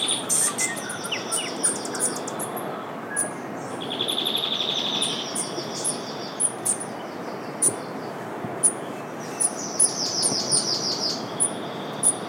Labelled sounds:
Rifleman (Acanthisitta chloris)